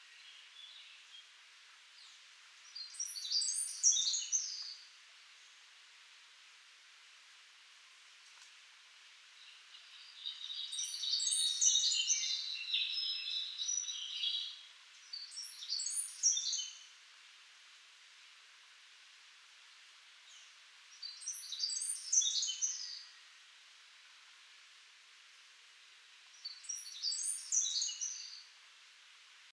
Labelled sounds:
Rufous-browed Wren (Troglodytes rufociliatus)
- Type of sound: song